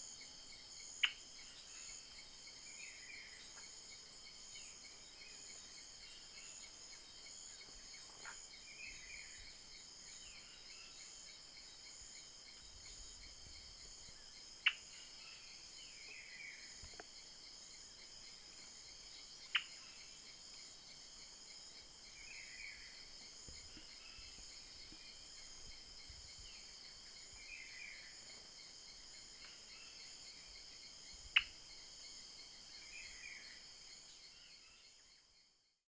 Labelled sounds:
Rusty-fronted Tody-Flycatcher (Poecilotriccus latirostris)
- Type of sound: call